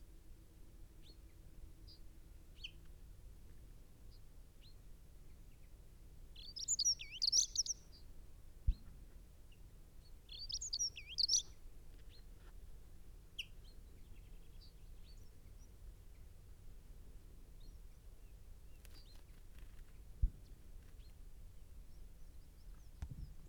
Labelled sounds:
Dunnock (Prunella modularis)
- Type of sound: song